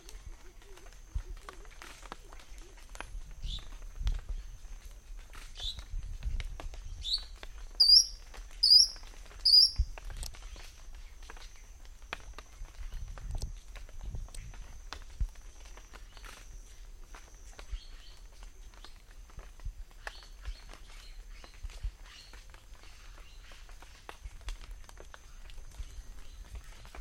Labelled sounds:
Ochre-lored Flatbill (Tolmomyias flaviventris)
- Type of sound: call, song
- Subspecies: undetermined
- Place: Playa Güio - San José del Guaviare, Colombia
- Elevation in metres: 180
- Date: 2013-07-02 09:30
- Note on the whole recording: Beginning with raspy notes